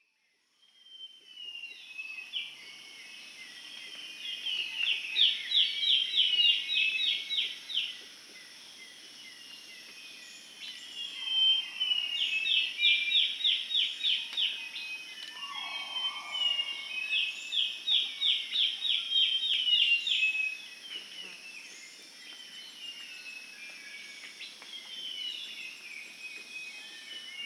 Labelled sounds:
Moustached Babbler (Malacopteron magnirostre)
- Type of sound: call, song
- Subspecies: magnirostre
- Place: Ulu Muda, Kedah (nr Earth Lodge), Malaysia
- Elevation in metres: 120
- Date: 2018-03-22 07:30